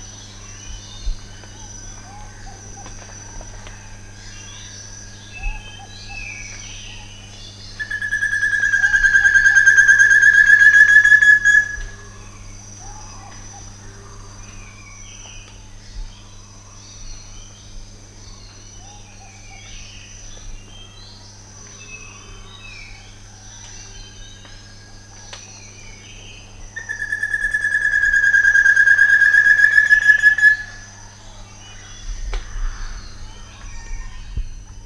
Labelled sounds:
Black-headed Antthrush (Formicarius nigricapillus)
- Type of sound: song